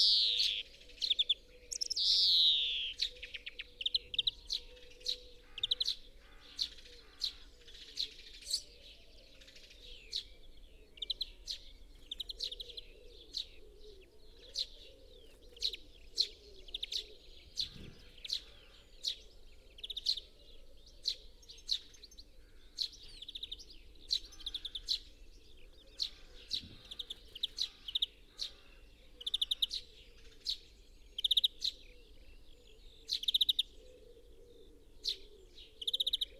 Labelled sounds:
European Greenfinch (Chloris chloris)
- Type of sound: call